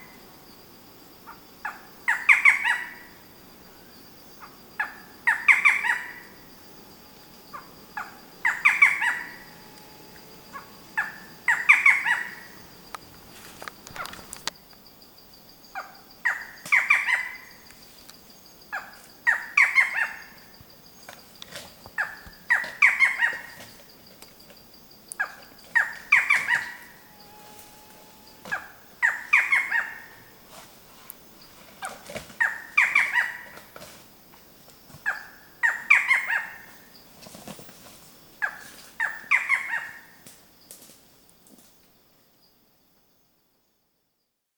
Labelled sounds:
Barred Forest Falcon (Micrastur ruficollis)
- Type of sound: canto